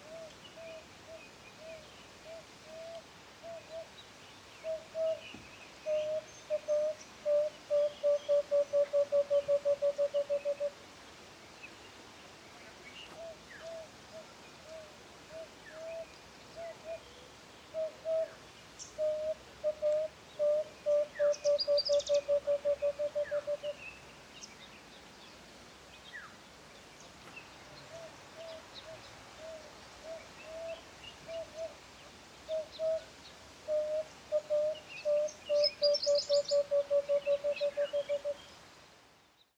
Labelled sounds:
Emerald-spotted Wood Dove (Turtur chalcospilos)
- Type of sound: song